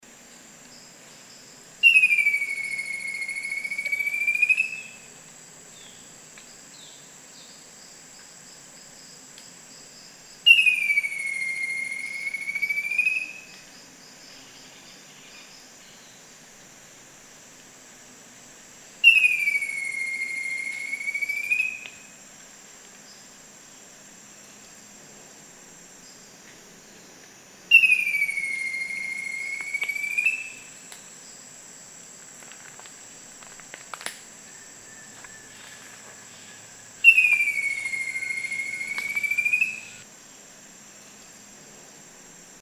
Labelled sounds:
Rufous-capped Antthrush (Formicarius colma)
- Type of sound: canto
- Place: Trilha do Rio Parauapebas - Carajás, Parauapebas-PA, Pará, Brazil
- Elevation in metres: 165
- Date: 2017-04-02 15:25
- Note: habitat:Amazônia - Centro Xingu; recorder:Sony PCM-M10; microphone:Sennheiser ME-066; volume setting:5.; weather:Nublado